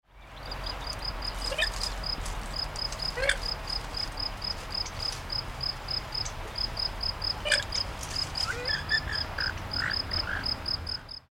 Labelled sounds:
Western Swamphen (Porphyrio porphyrio)
- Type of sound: call
- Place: PO de Arrocampo, Saucedilla, Extremadura, Spain
- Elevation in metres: 260
- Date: 2017-05-02 15:00